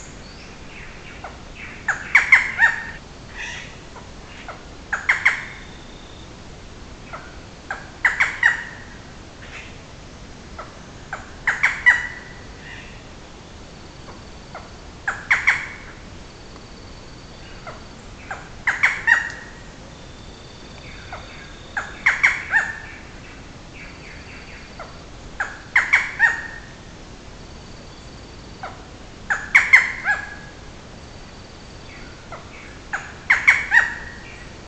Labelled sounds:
Barred Forest Falcon (Micrastur ruficollis)
- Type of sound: call